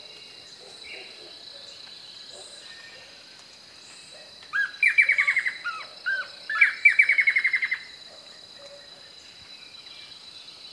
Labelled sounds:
Blackish Antbird (Cercomacroides nigrescens)